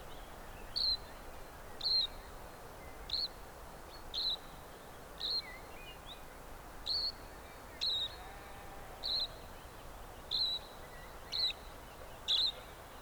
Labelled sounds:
Great Grey Shrike (Lanius excubitor)